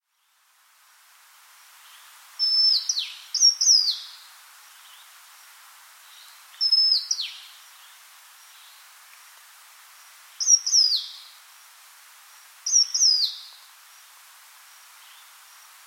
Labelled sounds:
Mountain Wagtail (Motacilla clara)
- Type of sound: call
- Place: Southwell district, upper Kariega River, Eastern Cape, South Africa
- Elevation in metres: 240
- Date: 2019-08-05 16:45
- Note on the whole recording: A bird calling from streamside vegetation and rocks, later joined by its mate. One can also hear the flitting of wings as it hawks insects from a fence in the stream